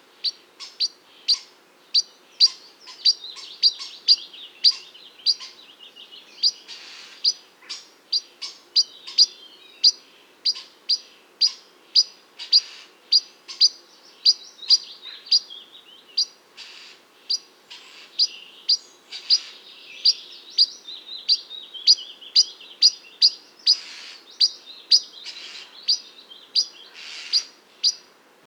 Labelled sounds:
European Pied Flycatcher (Ficedula hypoleuca)
- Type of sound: alarm call